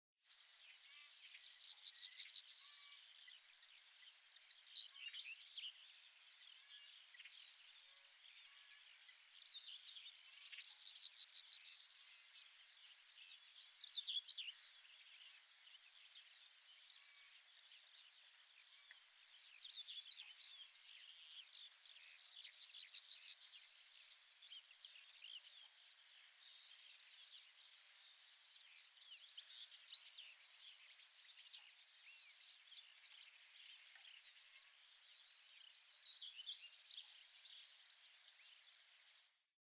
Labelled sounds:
Yellowhammer (Emberiza citrinella)
- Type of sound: song
- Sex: male
- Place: sieradzki, województwo łódzkie, Poland
- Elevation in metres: 150
- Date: 2019-05-12 16:00